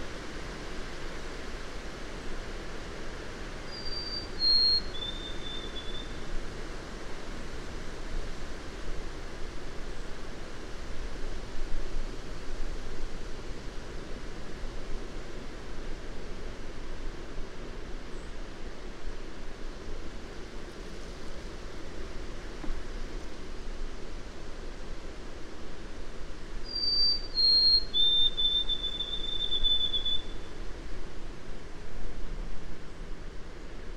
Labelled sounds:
White-throated Sparrow (Zonotrichia albicollis)
- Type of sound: song